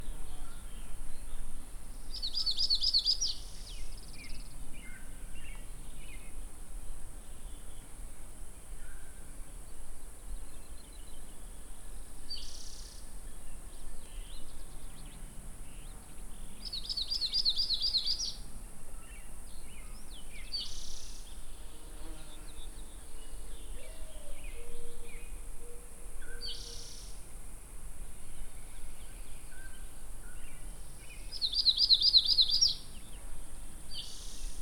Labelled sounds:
Audubon's Warbler (Setophaga auduboni)
- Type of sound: song
- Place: Antelope Valley, Sierra County, California, United States
- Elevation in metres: 1500
- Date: 2012-06-21 09:39